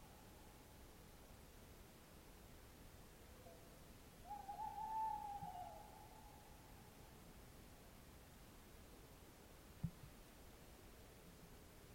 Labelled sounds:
Tawny Owl (Strix aluco)
- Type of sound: song